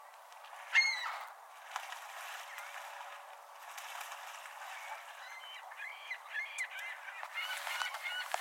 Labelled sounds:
Ring-billed Gull (Larus delawarensis)
- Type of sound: call
- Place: Peterborough, Peterborough County, Ontario, Canada
- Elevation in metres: 220
- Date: 2015-04-07 18:00
- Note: Trying to determine difference between gull calls. Observed mudflat covered with around 30 RBGU and took the opportunity to record. Recorded from 50 yrds...very windy and thus noisy recording